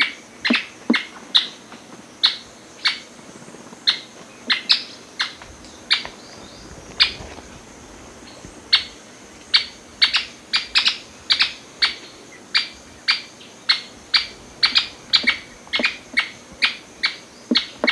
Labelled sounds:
Straight-billed Woodcreeper (Dendroplex picus)
- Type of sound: call